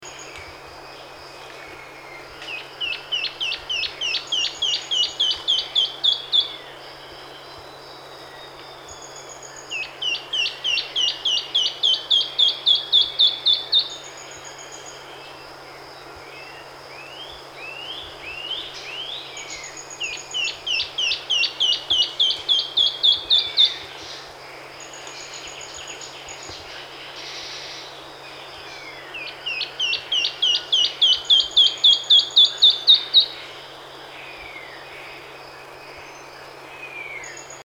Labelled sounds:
Long-winged Antwren (Myrmotherula longipennis)
- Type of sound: song
- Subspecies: paraensis
- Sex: male
- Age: adult
- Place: Parauapebas, Para, Brazil
- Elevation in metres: 440
- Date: 2020-03-06 06:30